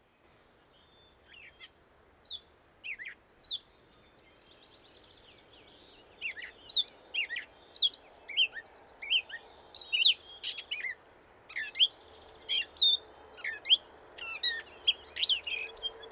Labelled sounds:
Grey Catbird (Dumetella carolinensis)
- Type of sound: song
- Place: Centre Wellington (near Ariss), Wellington County, Ontario, Canada
- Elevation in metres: 340
- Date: 2021-06-02 09:30
- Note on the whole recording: Bass roll off below 1000 Hz (-3 db @ 500 Hz) to suppress traffic noise. The bird was on the top of a 3-m snag surrounded by dense brushy vegetation. The beginning of this recording captures the actual beginning of the bird's singing bout; however, the ending is rather arbitrary, at the point where a nearby Song Sparrow also began singing. The Catbird continued singing for another 2 minutes 30 seconds before taking a break